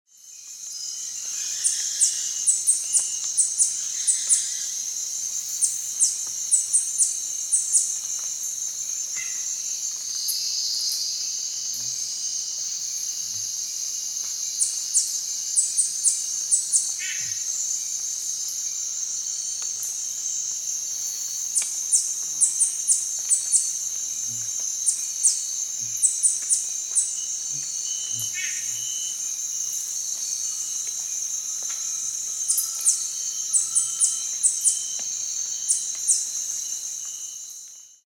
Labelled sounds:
Purple-chested Hummingbird (Polyerata rosenbergi)
- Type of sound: song
- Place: Esmeraldas: Playa de Oro, village and vicinity, Río Santiago, Ecuador
- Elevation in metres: 260